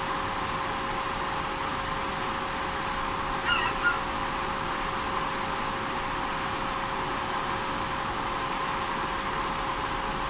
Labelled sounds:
Greater White-fronted Goose (Anser albifrons)
- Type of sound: nocturnal flight call